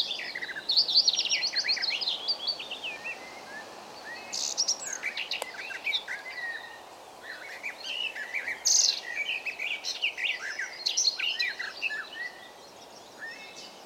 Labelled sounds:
Garden Warbler (Sylvia borin)
- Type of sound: song